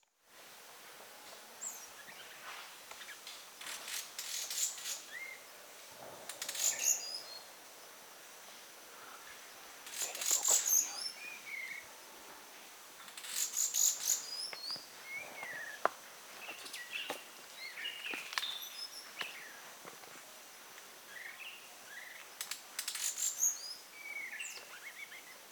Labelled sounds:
White-bellied Blue Flycatcher (Cyornis pallidipes)
- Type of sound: call
- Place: Bhimashankar, Pune, Maharashtra, India
- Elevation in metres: 950
- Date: 2014-11-08 08:00
- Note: Bird was very close under evergreen forest and calling